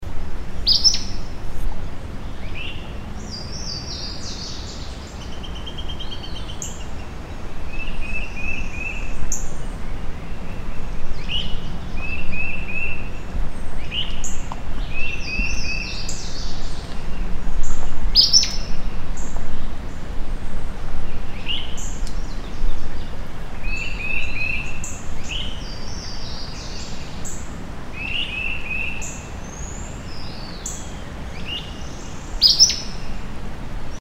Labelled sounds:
Acadian Flycatcher (Empidonax virescens)
- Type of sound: song
- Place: Overland Park Arboretum & Botanical Gardens, Johnson County, Kansas, United States
- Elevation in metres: 300
- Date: 2017-05-15 10:05